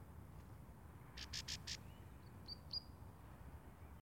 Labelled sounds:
Karoo Prinia (Prinia maculosa)
- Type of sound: call, song
- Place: Cavalli Wine and Stud Farm, Western Cape, South Africa
- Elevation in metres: 130
- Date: 2016-01-27 09:00